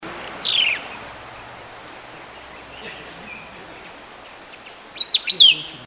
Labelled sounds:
Madagascar Wagtail (Motacilla flaviventris)
- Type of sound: call, song
- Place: Andasibe, Perinet, Toamasina, Madagascar
- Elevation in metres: 950
- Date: 2013-11-06 05:00